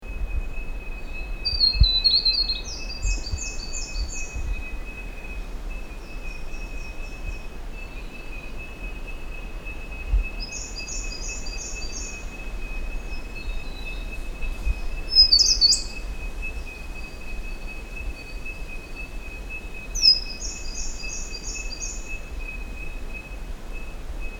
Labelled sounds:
Scarlet Myzomela (Myzomela sanguinolenta)
- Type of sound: call, song
- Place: Mt Lewis, Atherton Tableland, Qld, Australia
- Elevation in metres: 800